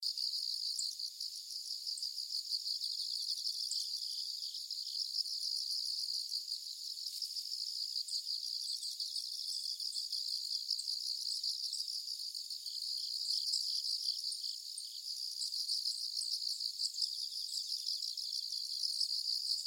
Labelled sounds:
Yellow-throated Bunting (Emberiza elegans)
- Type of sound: call
- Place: Yesan-gun, Chungcheongnam-do, South Korea
- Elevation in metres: 220
- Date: 2014-09-09 08:30